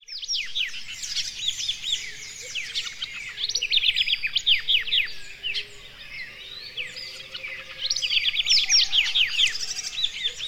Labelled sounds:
House Wren (Troglodytes aedon)
- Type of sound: song
- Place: Hotel Tinamú Birding Nature Reserve, Colombia
- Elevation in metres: 1000
- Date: 2016-04-05 06:00